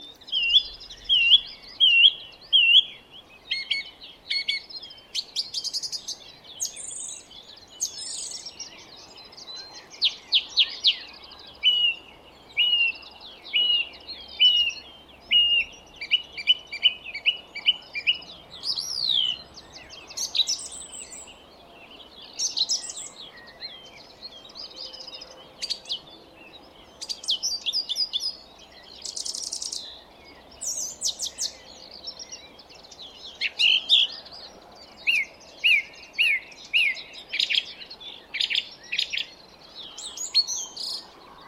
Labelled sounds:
Song Thrush (Turdus philomelos)
- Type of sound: song
- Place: Vouneuil-sous-Biard, Vienne, Nouvelle-Aquitaine, France
- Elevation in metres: 130
- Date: 2019-03-30 08:00
- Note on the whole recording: In a hedge, at the top of a tree